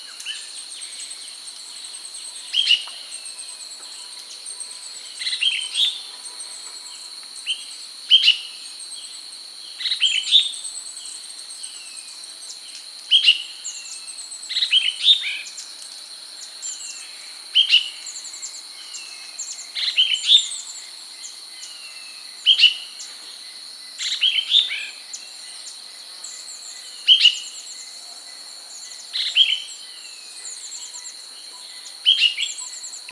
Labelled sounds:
Black-throated Bushtit (Aegithalos concinnus)
- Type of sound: call